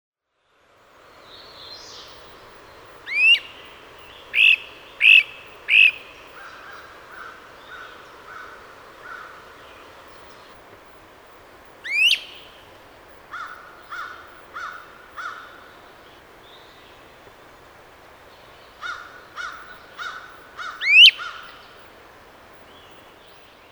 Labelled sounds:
Great Crested Flycatcher (Myiarchus crinitus)
- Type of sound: call
- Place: Fayette Co., West Virginia, United States
- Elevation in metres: 871
- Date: 2010-05-06 7:30